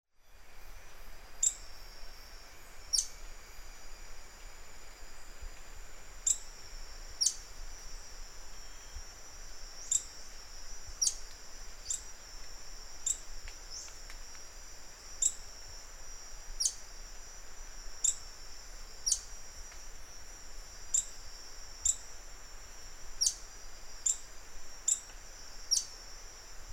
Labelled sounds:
Napo Sabrewing (Campylopterus villaviscensio)
- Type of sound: song
- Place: Wildsumaco, 5km NW Guagua Sumaco, Napo, Ecuador
- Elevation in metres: 1300
- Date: 2012-06-12 11:05
- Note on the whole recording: Same individual as XC111081, after playback of its own voice and closer approach by recordist. The bird did not seem to react in any way to playback. In this recording the bird is no farther than 5m off mic